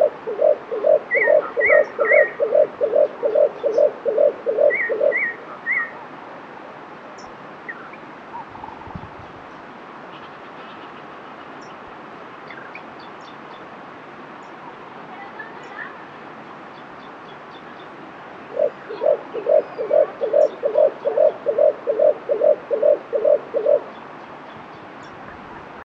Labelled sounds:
White-winged Collared Dove (Streptopelia reichenowi)
- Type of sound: song